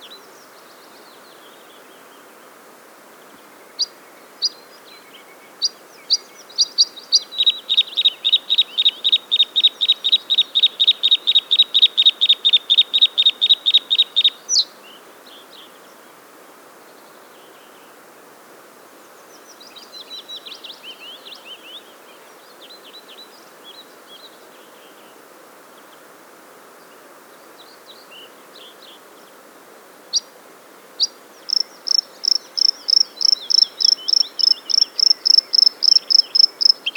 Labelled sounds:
Bluethroat (Luscinia svecica)
- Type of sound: song